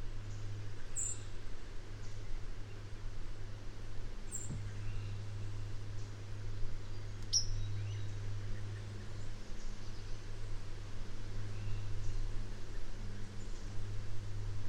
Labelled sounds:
White-throated Sparrow (Zonotrichia albicollis)